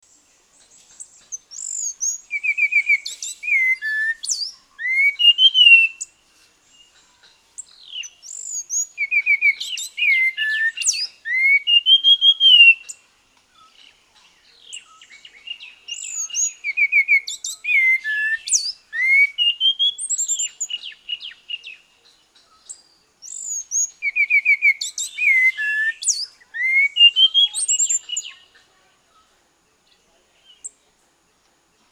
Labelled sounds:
Spot-winged Thrush (Geokichla spiloptera)
- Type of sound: song
- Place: Kitulgala, Sri Lanka
- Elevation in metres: 80
- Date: 2014-03-26 16:30
- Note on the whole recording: natural vocalization; song from a bird perched fairly high in a small tree at the edge of a tea plantation